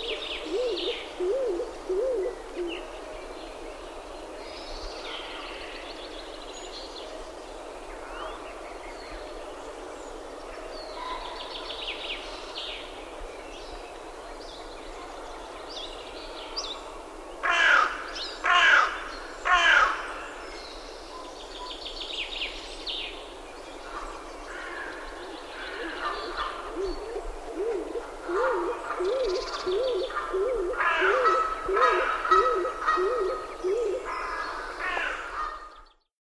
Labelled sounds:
Stock Dove (Columba oenas)
- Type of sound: song